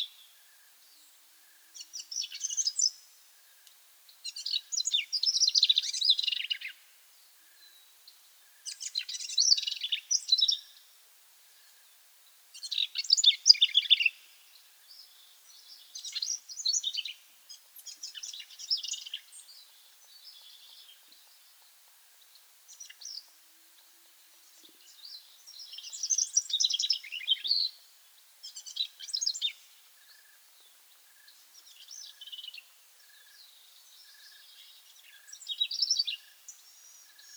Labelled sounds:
House Wren (Troglodytes aedon)